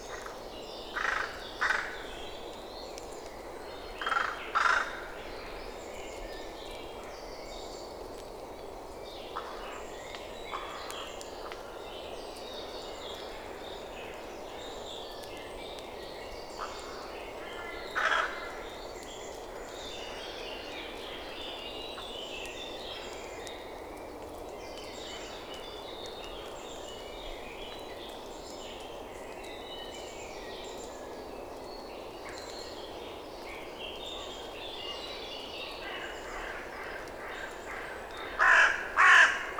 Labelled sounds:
Carrion Crow (Corvus corone)
- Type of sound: call